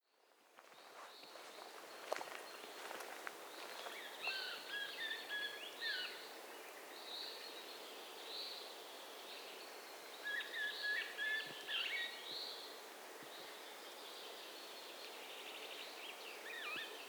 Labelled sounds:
Common Blackbird (Turdus merula)
- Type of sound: aberrant, song
- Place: Naturpark Stromberg-Heuchelberg, Baden-Württemberg, Germany
- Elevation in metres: 300
- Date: 2018-05-06 19:48
- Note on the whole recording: Identity not sure - see Forum topic. Same bird as XC413921. Perched high up on tall tree in mixed forest. High-pass filter 400 Hz 24 dB. Aberrant songs in Naturpark Stromberg / Heuchelberg